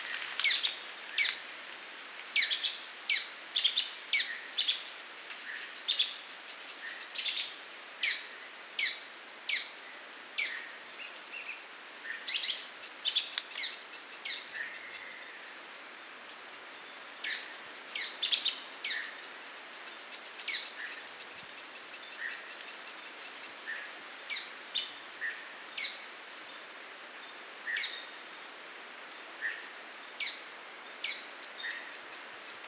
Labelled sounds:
White-flanked Antwren (Myrmotherula axillaris)
- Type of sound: call